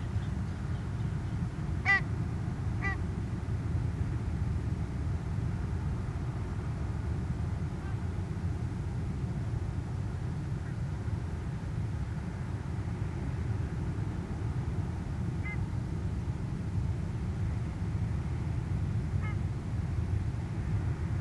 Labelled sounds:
Barnacle Goose (Branta leucopsis)
- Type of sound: nocturnal flight call